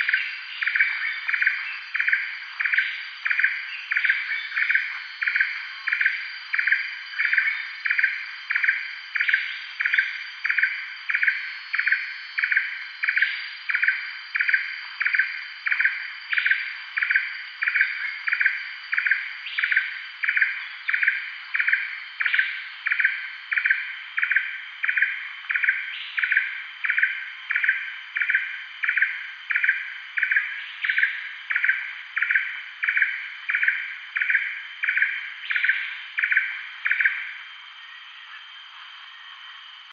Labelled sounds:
Blue-eared Barbet (Psilopogon duvaucelii)
- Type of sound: song